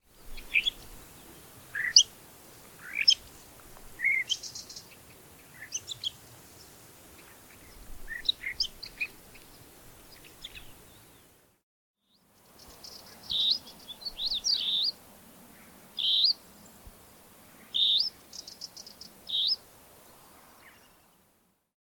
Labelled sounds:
Iberian Grey Shrike (Lanius meridionalis)
- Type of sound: call, song
- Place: Sagres, Vila do Bispo Municipality, Faro District, Portugal
- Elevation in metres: 60
- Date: 2014-09-26 08:00
- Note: Recording shortened, with middle part removed due to noise from wind blowing in mic